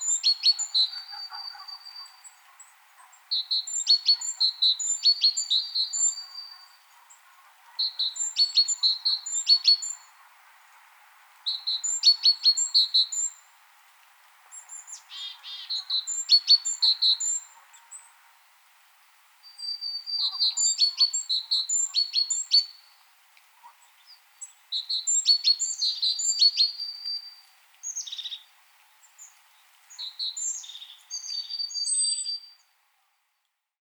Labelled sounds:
Great Tit (Parus major)
- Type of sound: song